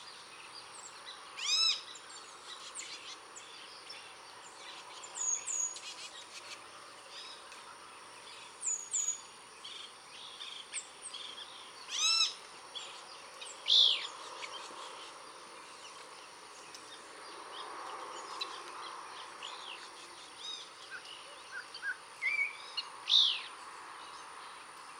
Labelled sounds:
Great Kiskadee (Pitangus sulphuratus)
- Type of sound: song
- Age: adult
- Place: San Juan, Hidalgo County, Texas, United States
- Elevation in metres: 30
- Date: 2022-07-06 07:04